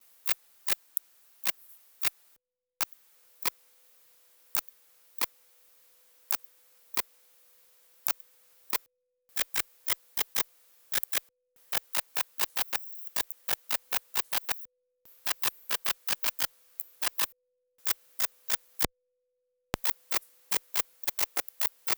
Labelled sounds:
Baccetti's Bush-cricket (Rhacocleis baccettii)
- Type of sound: calling song
- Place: Sardinia, Nuoro, Desulo, Bruncu Spina, 1999-07-30, Italy
- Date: 1999-08-12